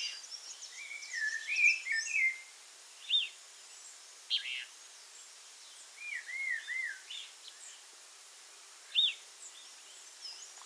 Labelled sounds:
Lesser Elaenia (Elaenia chiriquensis)